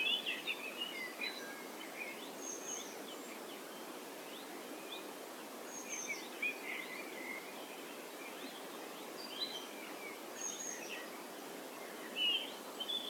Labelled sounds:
Eurasian Blue Tit (Cyanistes caeruleus)